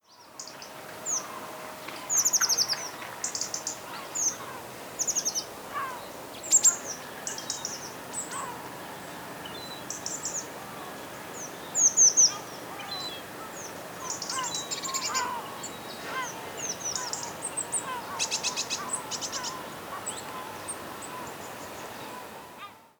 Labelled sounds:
Eurasian Blue Tit (Cyanistes caeruleus)
- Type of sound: alarm call, call
- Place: Iles du Frioul, Marseille, Bouches-du-Rhône, Provence-Alpes-Côte d'Azur, France
- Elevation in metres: 10
- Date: 2015-10-17 10:10
- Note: Three birds feeding in small trees during a migration stop-over. High pass filter (1000Hz, 6dB)